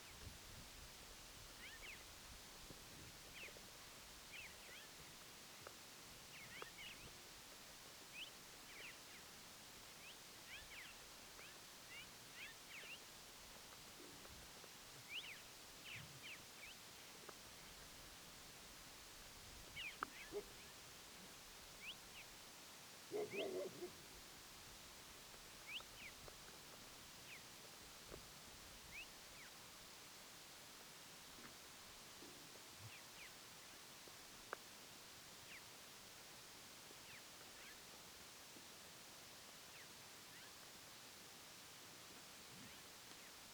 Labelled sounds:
Mongolian Finch (Bucanetes mongolicus)